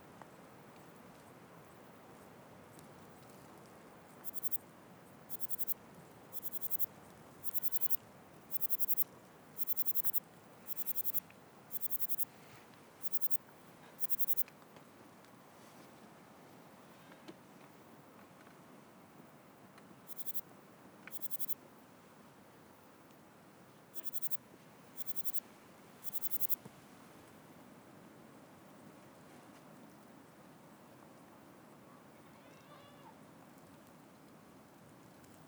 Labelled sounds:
Platycleis intermedia
- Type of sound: calling song
- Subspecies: microniseos
- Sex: male
- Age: adult
- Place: Rhodos, Road E of Hotel Karavos, Archangelos, Greece
- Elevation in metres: 200
- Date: 2007-06-07 22:01
- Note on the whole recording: Male A